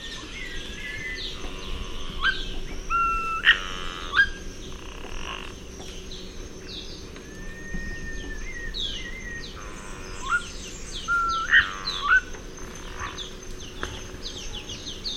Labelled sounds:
Comoros Green Pigeon (Treron griveaudi)
- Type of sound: song
- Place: Miringoni, Fomboni, Mwali, Comoros
- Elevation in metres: 220
- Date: 2017-10-13 07:00